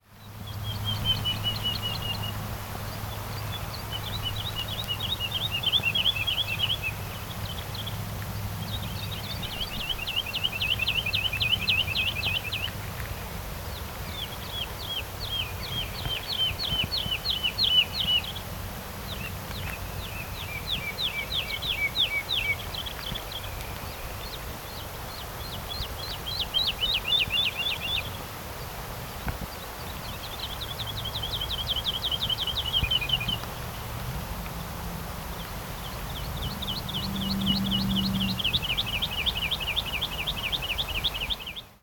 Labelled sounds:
Woodlark (Lullula arborea)
- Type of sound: song
- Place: Björke grustag Gävle, Sweden
- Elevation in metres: 20
- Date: 2022-03-22 11:20